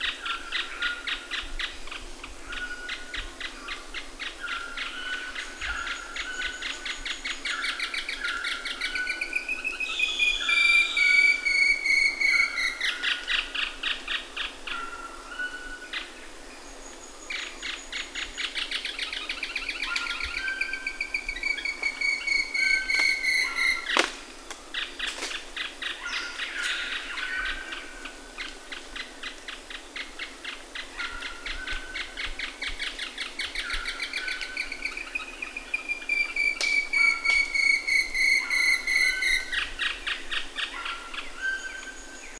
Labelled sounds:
Long-tailed Woodcreeper (Deconychura longicauda)
- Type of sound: song